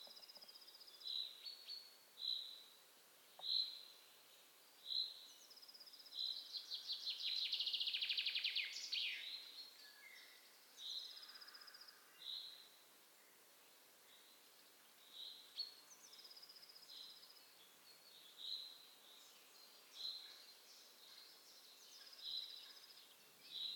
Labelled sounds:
Common Chaffinch (Fringilla coelebs)
- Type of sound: call, song
- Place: Giffaumont-Champaubert, Marne, Grand Est, France
- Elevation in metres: 160
- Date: 2021-04-20 14:45
- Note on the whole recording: Filtre passe-haut. Forêt, spécimes en hauteur. Temps ensoleillé